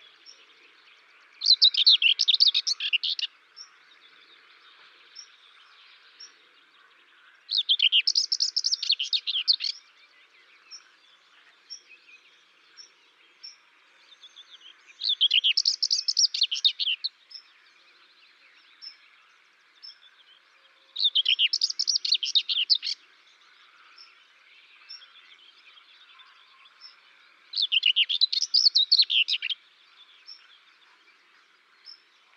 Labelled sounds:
Common Whitethroat (Curruca communis)
- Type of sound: song